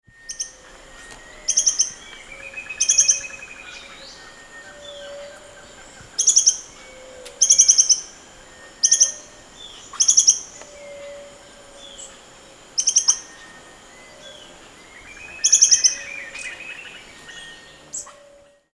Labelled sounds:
Swallow-winged Puffbird (Chelidoptera tenebrosa)
- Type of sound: alarm call
- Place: Awala-Yalimapo, Coswine, French Guiana
- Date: 2010-10-31
- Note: a bird with bill full of food alarming above me